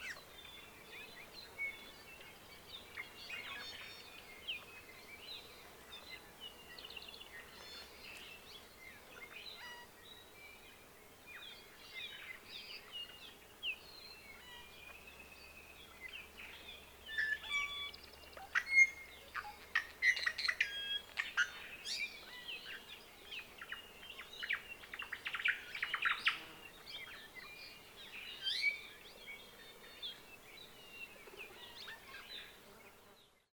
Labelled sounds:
Iiwi (Drepanis coccinea)
- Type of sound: call